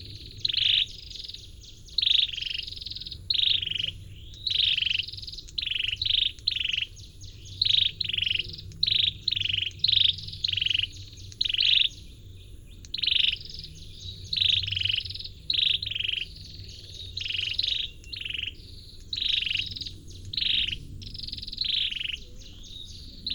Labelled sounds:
Dark-necked Tailorbird (Orthotomus atrogularis)
- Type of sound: call